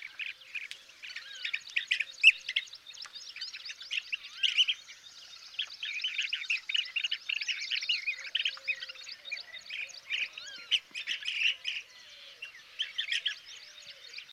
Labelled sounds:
Blue-tailed Bee-eater (Merops philippinus)
- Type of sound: call